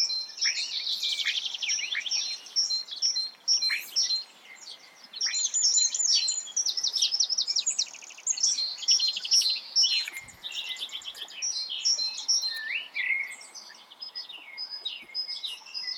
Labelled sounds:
Great Tit (Parus major)
- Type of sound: call